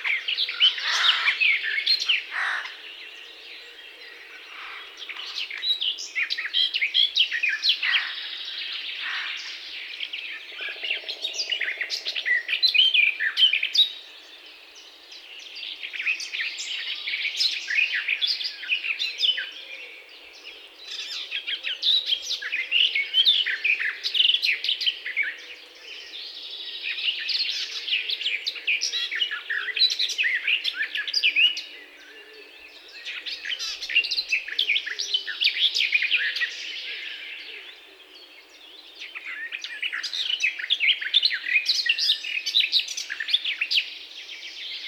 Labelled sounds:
Garden Warbler (Sylvia borin)
- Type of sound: song